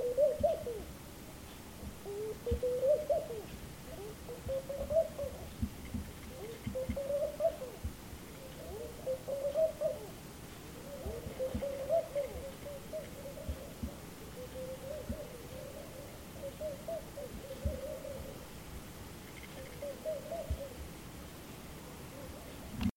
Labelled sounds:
Laughing Dove (Spilopelia senegalensis)
- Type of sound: call